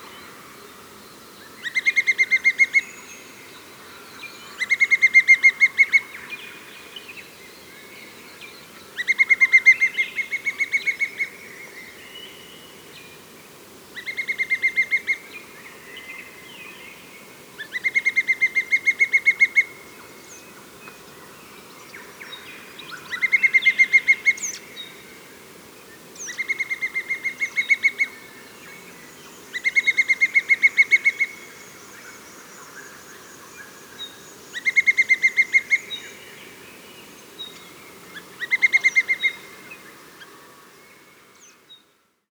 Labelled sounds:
Pallid Cuckoo (Cacomantis pallidus)